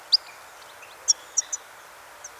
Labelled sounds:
European Goldfinch (Carduelis carduelis)
- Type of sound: call, flight call
- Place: Alter Flugplatz in Frankfurt-Bonames (near Frankfurt am Main), Darmstadt, Hessen, Germany
- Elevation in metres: 100
- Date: 2021-03-04 12:40